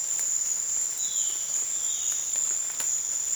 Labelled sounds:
Ringed Antpipit (Corythopis torquatus)